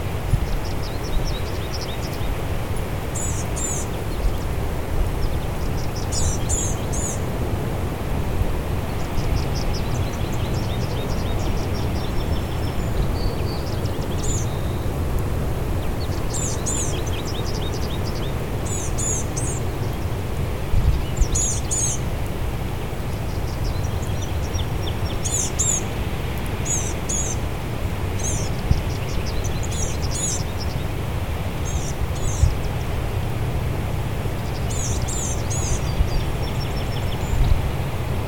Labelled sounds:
Blue-grey Gnatcatcher (Polioptila caerulea)
- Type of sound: song
- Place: McMaster Conservation Corridor (near Hamilton), Hamilton Division, Ontario, Canada
- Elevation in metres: 110
- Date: 2020-05-09 16:30